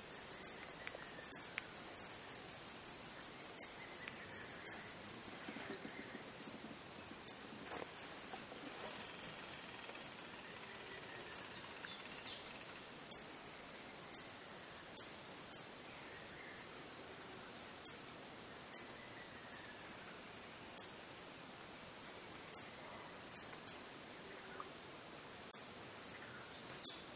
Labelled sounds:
Pectoral Sparrow (Arremon taciturnus)
- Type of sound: call